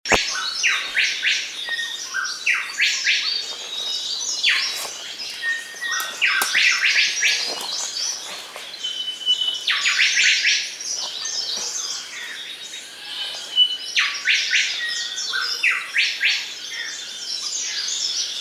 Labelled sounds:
Hooded Whistler (Pachycephala implicata)
- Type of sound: song
- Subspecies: implicata
- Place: Chupukama Ridge Guadalcanal 1470m, Solomon Islands
- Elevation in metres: 1470
- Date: 2015-09-14 06:09